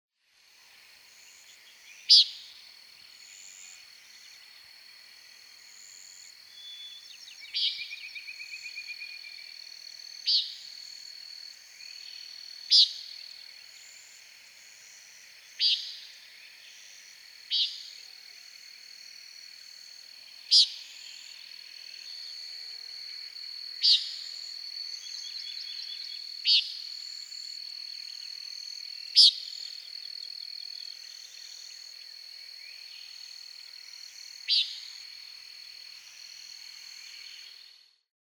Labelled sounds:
Common Nighthawk (Chordeiles minor)
- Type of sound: flight call
- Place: Hal Scott Preserve, Orange County, Florida, United States
- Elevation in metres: 20
- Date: 2014-06-03 06:43